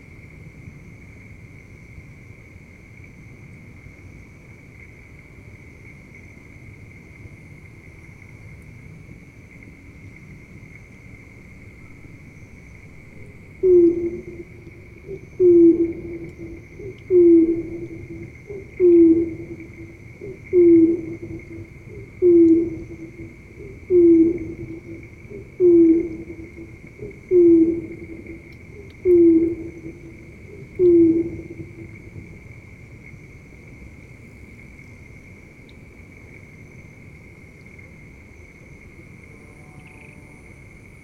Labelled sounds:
Japanese Night Heron (Gorsachius goisagi)
- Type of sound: song